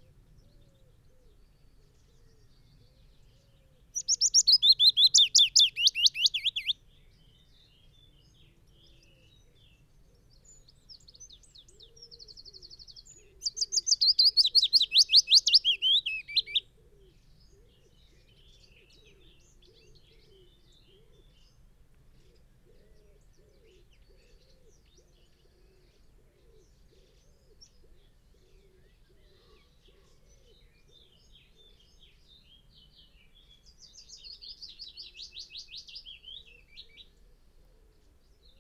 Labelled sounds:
Willow Warbler (Phylloscopus trochilus)
- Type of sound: song